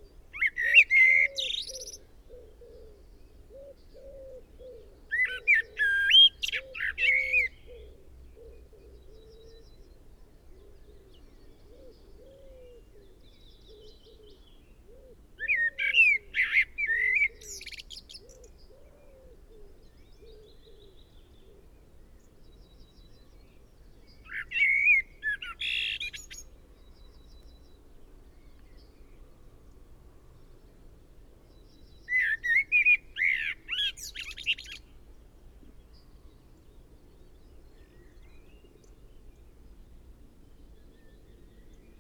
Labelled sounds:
Common Blackbird (Turdus merula)
- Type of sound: song